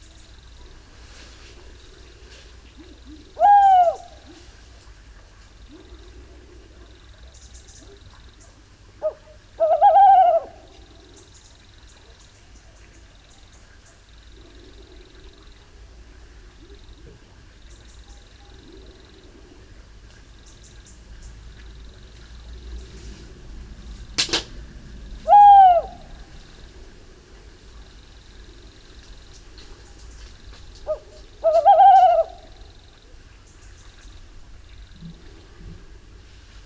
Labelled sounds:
Tawny Owl (Strix aluco)
- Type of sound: song